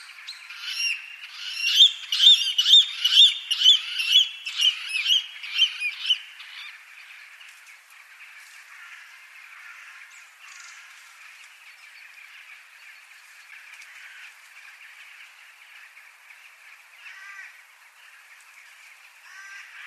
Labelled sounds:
Water Rail (Rallus aquaticus)
- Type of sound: call